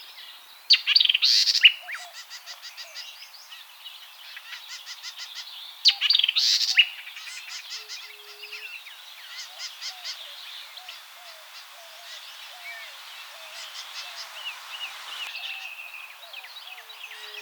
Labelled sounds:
White-eyed Vireo (Vireo griseus)